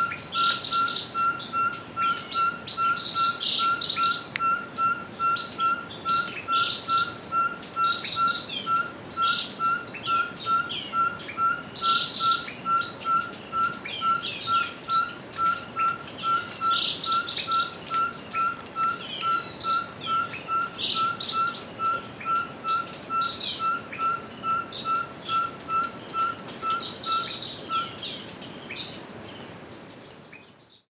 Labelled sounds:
Cloud-forest Pygmy Owl (Glaucidium nubicola)
- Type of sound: song